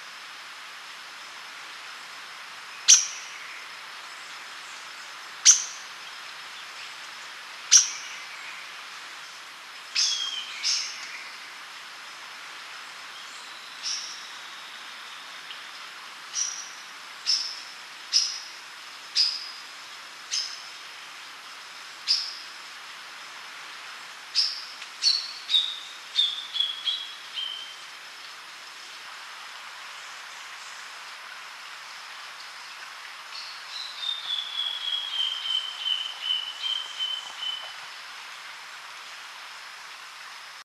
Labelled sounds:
Black-tailed Leaftosser (Sclerurus caudacutus)